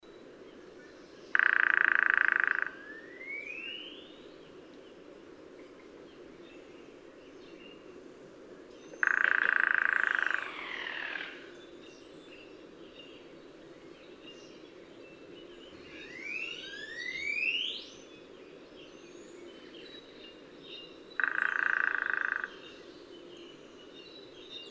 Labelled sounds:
Hairy Woodpecker (Leuconotopicus villosus)
- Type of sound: drumming
- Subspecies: sanctorum
- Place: Campamento El Triunfo, Chiapas, Mexico
- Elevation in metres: 2000
- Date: 2015-03-25 07:48
- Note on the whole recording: seen after playback of drum, in later annotation